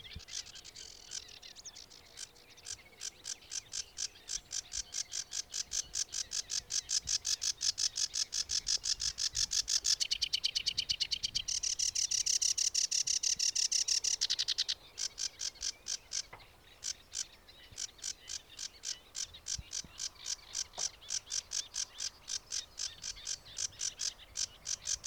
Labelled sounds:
Sedge Warbler (Acrocephalus schoenobaenus)
- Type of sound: song